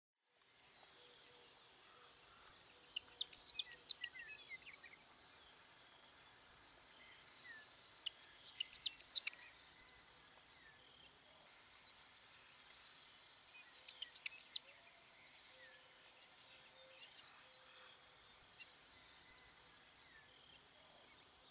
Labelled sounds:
California Towhee (Melozone crissalis)
- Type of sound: song
- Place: Proctor Valley Rd, San Diego County, California, United States
- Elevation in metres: 170
- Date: 2020-03-25 08:55
- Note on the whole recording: complex song